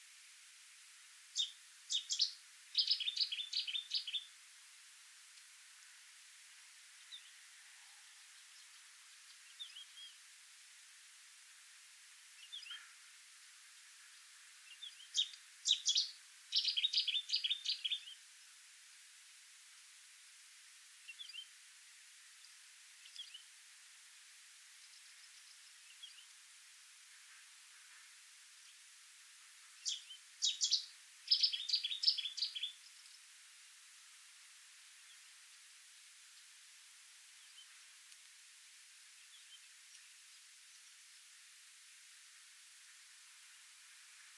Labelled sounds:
Cetti's Warbler (Cettia cetti)
- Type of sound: song
- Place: Etang du Bagnes, Languedoc-Rousillon, France
- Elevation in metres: 0
- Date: 2021-10-05 10:30